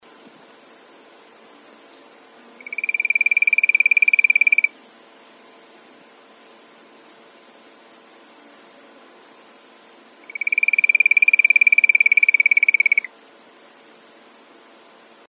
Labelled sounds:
Olive-crowned Crescentchest (Melanopareia maximiliani)
- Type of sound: song
- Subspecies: argentina
- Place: Catamarca: between Las Juntas and La Silleta, Argentina
- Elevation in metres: 2000
- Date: 2022-11-24 07:50